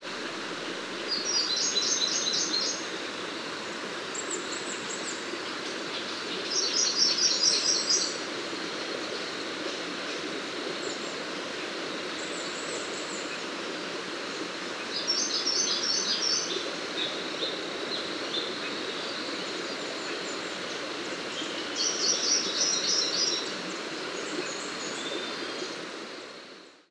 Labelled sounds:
Grey-cheeked Warbler (Phylloscopus poliogenys)
- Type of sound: song
- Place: Ta Nung Valley Da Lat, Lam Dong, Vietnam
- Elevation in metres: 1200
- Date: 2013-01-05 07:27